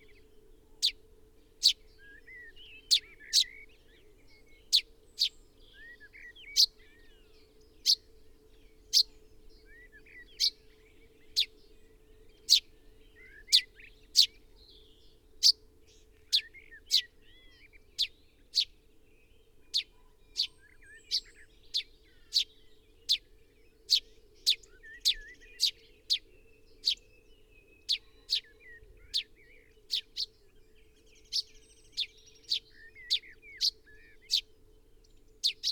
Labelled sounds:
Eurasian Tree Sparrow (Passer montanus)
- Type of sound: call